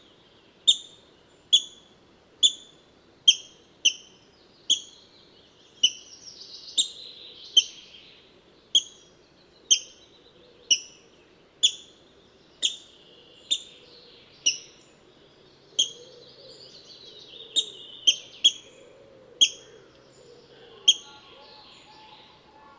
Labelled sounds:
Water Rail (Rallus aquaticus)
- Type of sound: Territorial call